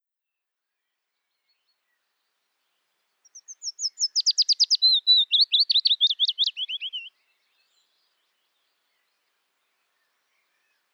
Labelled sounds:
Willow Warbler (Phylloscopus trochilus)
- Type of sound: song
- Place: Rõude, Lääne-Nigula Parish, Lääne maakond, Estonia
- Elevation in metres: 10
- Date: 2021-06-03 19:30